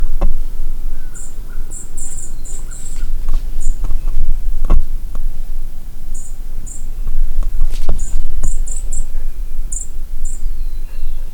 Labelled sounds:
Sapphire-vented Puffleg (Eriocnemis luciani)
- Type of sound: call
- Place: Manantial track, Cerro Blanco Reserve, 8km WSW Otavalo, Imbabura Province, Ecuador
- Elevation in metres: 3200
- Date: 2016-12-01 08:30